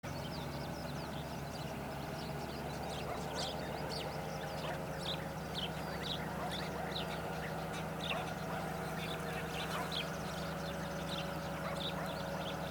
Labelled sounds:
House Sparrow (Passer domesticus)
- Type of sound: call
- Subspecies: bactrianus
- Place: Jizzakh District, Jizzakh Province, Uzbekistan
- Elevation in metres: 300
- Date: 2014-05-07 06:00